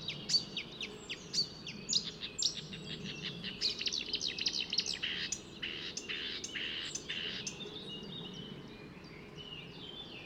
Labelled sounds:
Marsh Warbler (Acrocephalus palustris)
- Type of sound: song